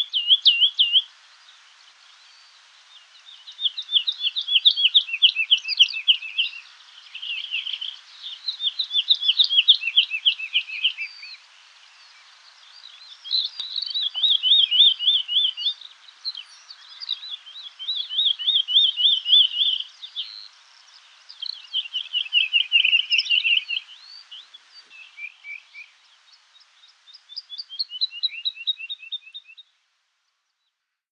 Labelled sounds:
Woodlark (Lullula arborea)
- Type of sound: song